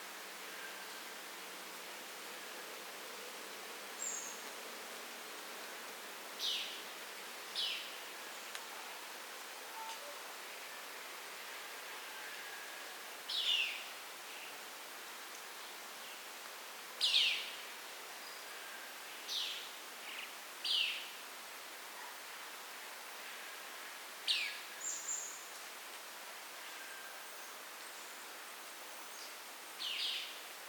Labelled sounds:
Golden-headed Manakin (Ceratopipra erythrocephala)
- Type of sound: song